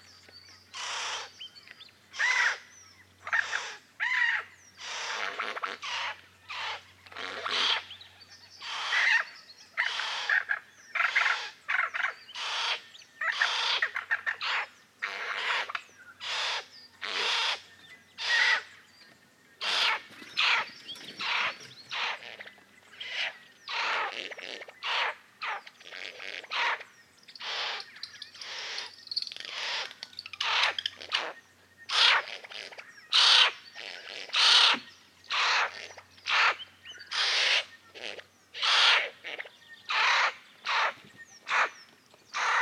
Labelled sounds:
Spotted Bowerbird (Chlamydera maculata)